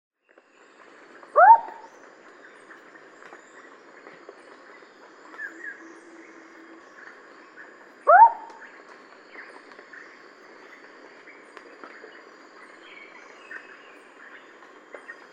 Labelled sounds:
Sunda Scops Owl (Otus lempiji)
- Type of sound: song
- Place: Klias Forest Reserve, Sabah, Borneo, Malaysia
- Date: 2017-02-01 06:00